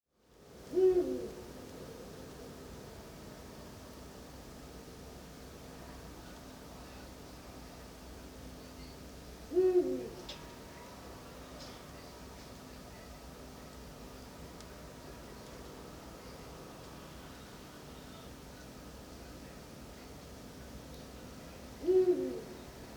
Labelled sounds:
Eurasian Eagle-Owl (Bubo bubo)
- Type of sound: song
- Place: Cordes-sur-Ciel, Tarn, Occitanie, France
- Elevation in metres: 180
- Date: 2023-09-20 03:10